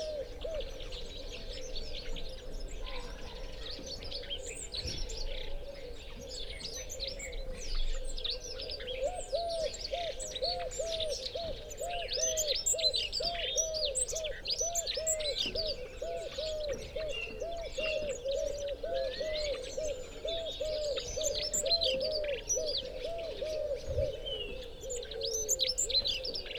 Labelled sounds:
Dunnock (Prunella modularis)